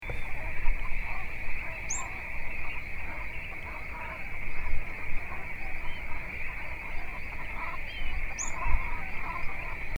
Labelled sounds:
European Rock Pipit (Anthus petrosus)
- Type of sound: call
- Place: Frampton Marsh, Lincolnshire, United Kingdom
- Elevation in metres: 10
- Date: 2020-02-25 08:30
- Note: Calls from bird by edge of pool, before flying off